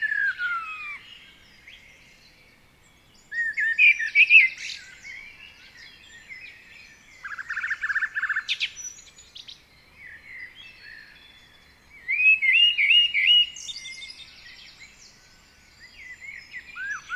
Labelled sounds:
Common Blackbird (Turdus merula)